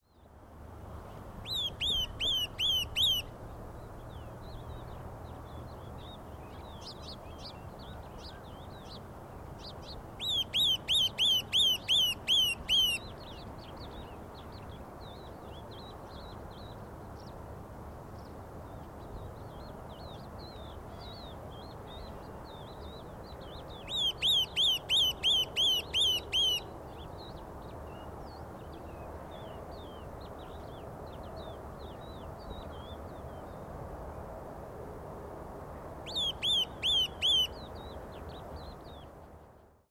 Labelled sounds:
Arabian Babbler (Argya squamiceps)
- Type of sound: call
- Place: Al Wathba Camel Racetrack, United Arab Emirates
- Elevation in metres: 20
- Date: 2015-02-28 08:00
- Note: Same bird as from XC215047, now having flown across track and calling from tops of dead stand of reeds. Allowed exceptionlly close approach